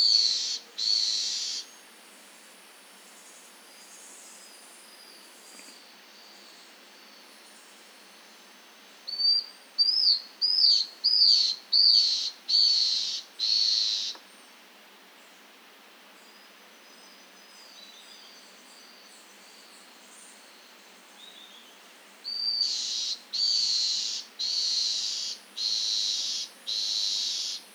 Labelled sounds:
Scaled Antbird (Drymophila squamata)